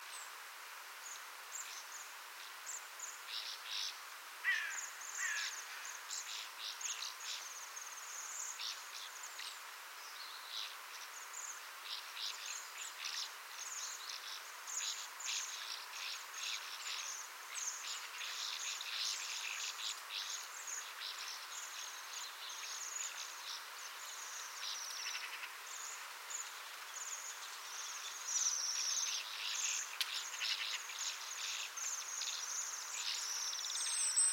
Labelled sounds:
Bohemian Waxwing (Bombycilla garrulus)
- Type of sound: call, song
- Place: Straumsbukta SNI, Norway
- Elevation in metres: 10
- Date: 2017-11-05 10:30
- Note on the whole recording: Zoom H5 Telinga stereo Pro-X, -1C and clear skies no wind. 30 feeding birds in a Rowan tree Sorbus aucuparia